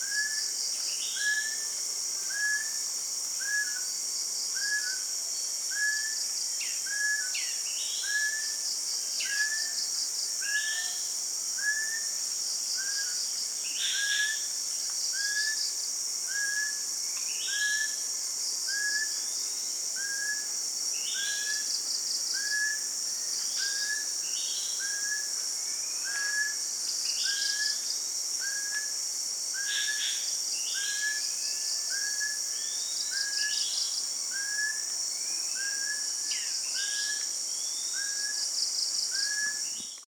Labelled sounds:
Rufous-collared Kingfisher (Actenoides concretus)
- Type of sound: song
- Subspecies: concretus
- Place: Hulu Langat District (near Hulu Langat), Selangor, Malaysia
- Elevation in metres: 380
- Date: 2023-12-28 08:00